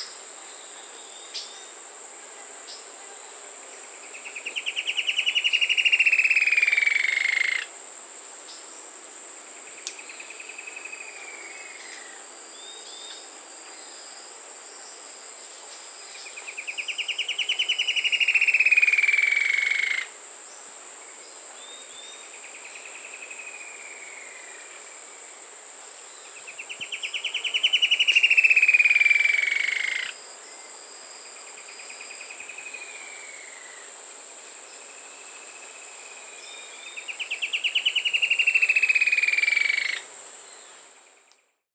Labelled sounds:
Leaden Antwren (Myrmotherula assimilis)
- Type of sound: song